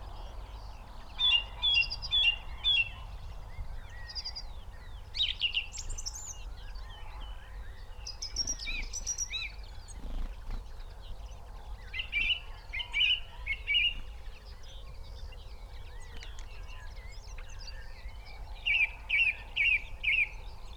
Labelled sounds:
Song Thrush (Turdus philomelos)
- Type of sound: song